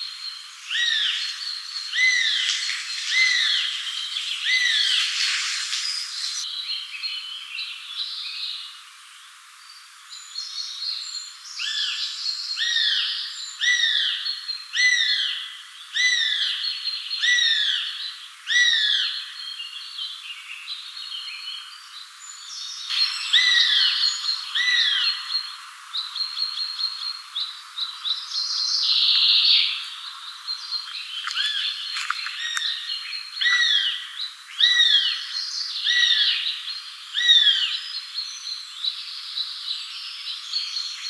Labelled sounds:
Eurasian Sparrowhawk (Accipiter nisus)